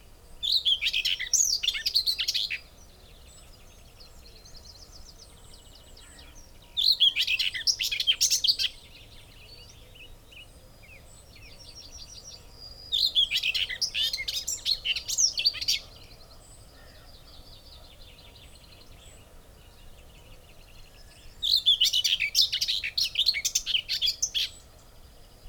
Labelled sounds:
Common Whitethroat (Curruca communis)
- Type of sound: song